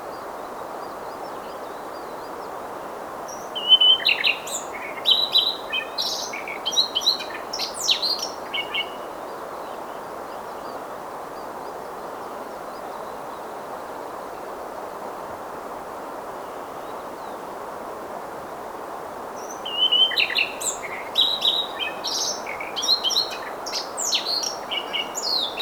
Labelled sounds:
Siberian Rubythroat (Calliope calliope)
- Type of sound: song